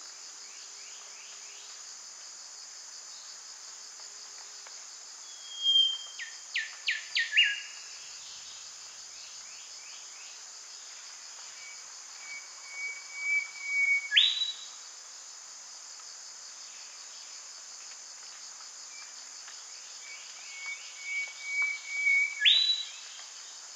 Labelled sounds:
Drab Whistler (Pachycephala griseonota)
- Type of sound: song